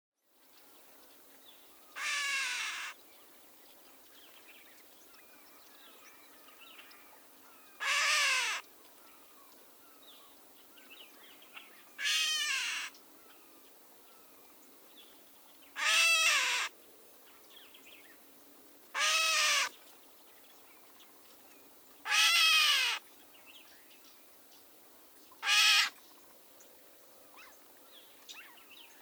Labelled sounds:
Grey Catbird (Dumetella carolinensis)
- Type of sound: call
- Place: Coastal Prairie Trail, Flamingo, Everglades National Park, Florida, United States
- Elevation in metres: 0
- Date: 2014-01-26 07:55
- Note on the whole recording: called from top of bush and then flew into denser brush and did ratchet call